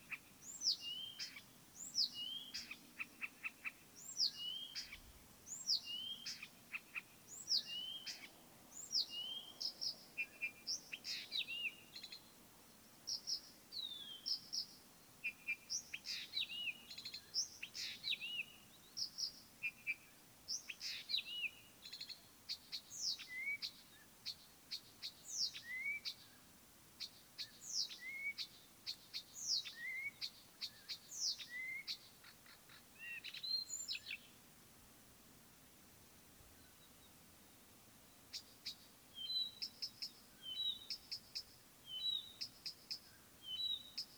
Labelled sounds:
Blyth's Reed Warbler (Acrocephalus dumetorum)
- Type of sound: song